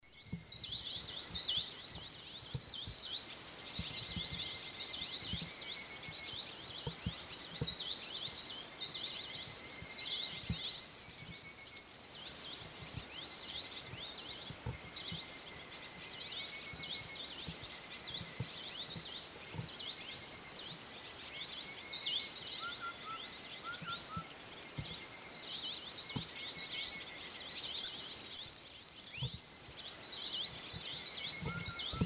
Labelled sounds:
Grey-throated Babbler (Stachyris nigriceps)
- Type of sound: song
- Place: Watertank Trail, Tam Dao, Vietnam
- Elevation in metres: 0
- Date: 2013-03-08 00:00